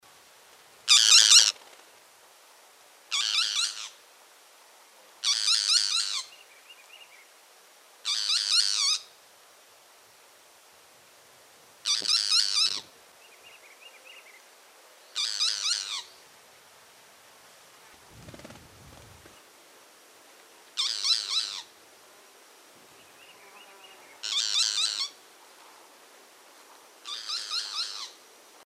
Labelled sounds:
Boat-billed Flycatcher (Megarynchus pitangua)
- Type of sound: call
- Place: Guacuri, Itupeva, São Paulo, Brazil
- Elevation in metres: 750
- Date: 2022-05-06 12:00
- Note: DCB 844-3, wing sound at 0:18